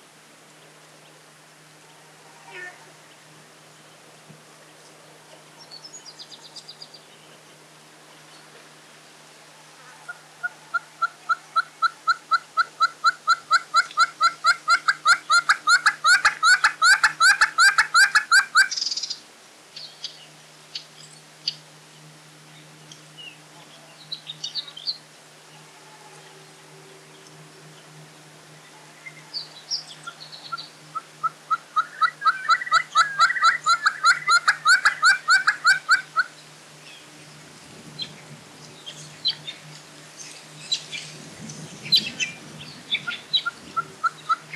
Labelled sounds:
Western Red-billed Hornbill (Tockus kempi)
- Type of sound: song